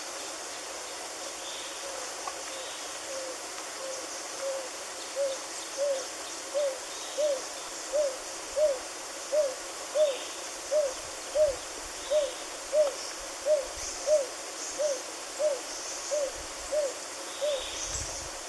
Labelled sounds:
Narina Trogon (Apaloderma narina)
- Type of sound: call
- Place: Bathurst, Eastern Cape, South Africa
- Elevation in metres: 240
- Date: 2014-09-17 12:53